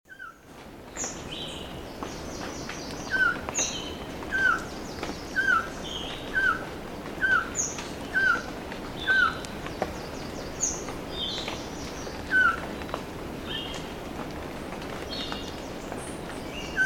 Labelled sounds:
Masked Trogon (Trogon personatus)